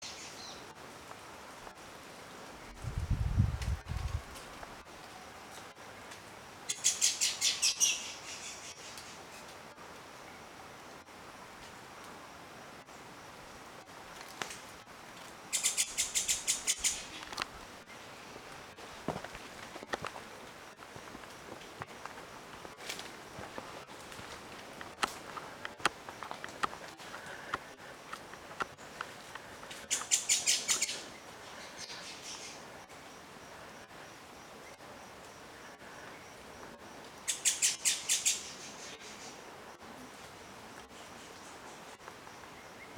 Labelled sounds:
Red-throated Ant Tanager (Habia fuscicauda)
- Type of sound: alarm call
- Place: Cabañas, El Salvador
- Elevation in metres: 400
- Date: 2017-11-26 13:30